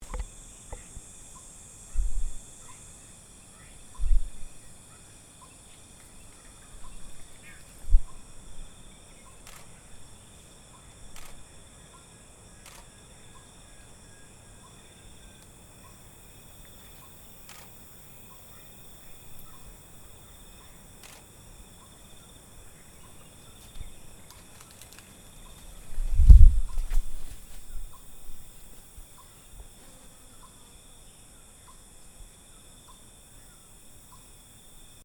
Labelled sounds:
Chestnut Wattle-eye (Platysteira castanea)
- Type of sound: call, song
- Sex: male
- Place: Acampamento de Hormigas, Equatorial Guinea
- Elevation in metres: 800
- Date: 2016-01-23 09:00
- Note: Two birds, agitated at each other and at me for playing playback to confirm their identification. One bird was giving the popping call, the other the mewing call. eBird checklist